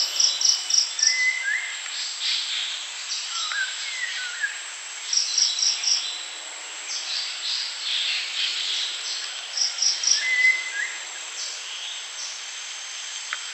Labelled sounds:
Greater Racket-tailed Drongo (Dicrurus paradiseus)
- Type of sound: call
- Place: Central Catchment Nature Reserve, Singapore
- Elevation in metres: 30
- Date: 2020-06-30 07:55